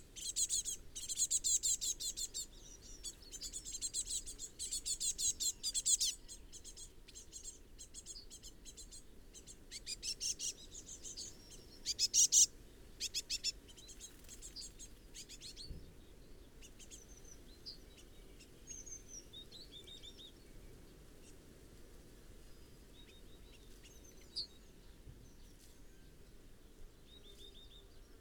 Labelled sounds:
Great Tit (Parus major)
- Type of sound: call